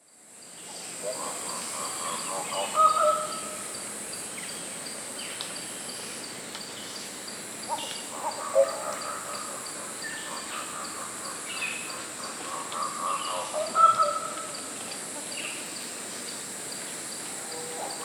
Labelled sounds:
Black Butcherbird (Melloria quoyi)
- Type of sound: call
- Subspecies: rufescens
- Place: Cow Bay, Douglas Shire, Queensland, Australia
- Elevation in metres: 50
- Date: 2017-01-17 09:00